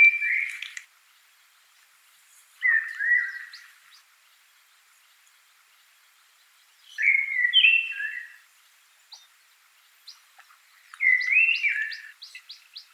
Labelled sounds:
Chinese Thrush (Turdus mupinensis)
- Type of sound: song